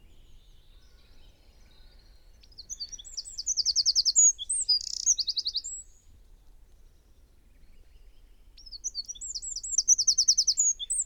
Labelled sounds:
Eurasian Wren (Troglodytes troglodytes)
- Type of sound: song
- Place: Ryedale District (near West Lutton), North Yorkshire, England, United Kingdom
- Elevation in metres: 100
- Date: 2017-02-05 08:01